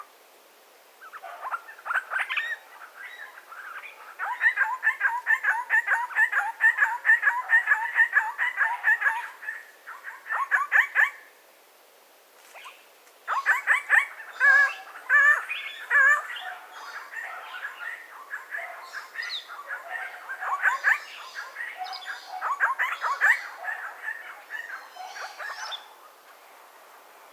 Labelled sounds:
Grey-crowned Babbler (Pomatostomus temporalis)
- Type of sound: song
- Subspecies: temporalis
- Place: Dayboro, Moreton Bay Region, Queensland, Australia
- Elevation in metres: 50
- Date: 2019-10-24 10:30